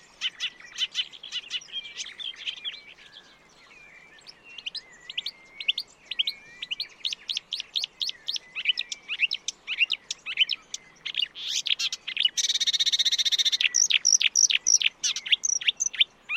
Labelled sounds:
Marsh Warbler (Acrocephalus palustris)
- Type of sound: song